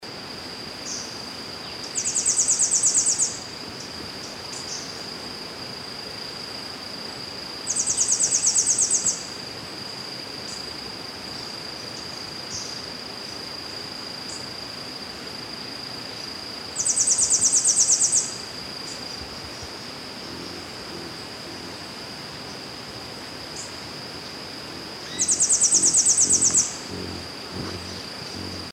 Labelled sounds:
Fawn-breasted Tanager (Pipraeidea melanonota)
- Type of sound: song
- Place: Jujuy: PN Calilegua, Argentina
- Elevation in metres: 1500
- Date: 2000-02-02 16:30
- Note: Tape ref. B 210-225